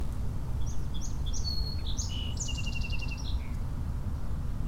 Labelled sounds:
Song Sparrow (Melospiza melodia)
- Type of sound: song
- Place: Richardson Nature Center, Hennepin, Minnesota, United States
- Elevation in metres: 260
- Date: 2020-06-19 08:00